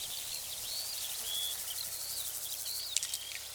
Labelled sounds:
Stenobothrus fischeri
- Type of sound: calling song
- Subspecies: glaucescens
- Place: Arrondissement du Vigan (near Campestre-et-Luc), Gard, Occitanie, France
- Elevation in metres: 800
- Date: 2023-07-09 10:00